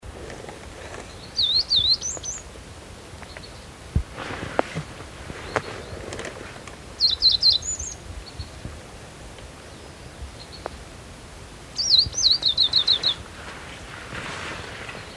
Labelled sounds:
Yellow-breasted Brushfinch (Atlapetes latinuchus)
- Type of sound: song
- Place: Zamora-Chinchipe: Reserva Tapichalaca páramo, Ecuador
- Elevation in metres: 3060
- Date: 2006-09-19 06:12
- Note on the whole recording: Treeline